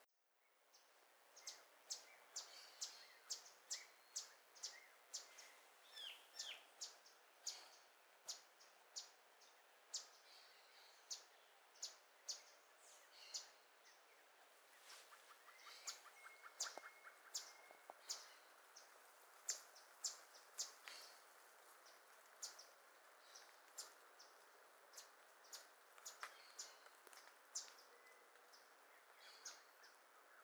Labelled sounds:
American Yellow Warbler (Setophaga aestiva)
- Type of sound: call
- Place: Santa Ana, Provincia de San José (United World College Costa Rica), Costa Rica
- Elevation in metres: 900
- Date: 2016-10-02 05:30
- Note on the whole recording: Edited with Audacity. Unedited mp3 file available upon request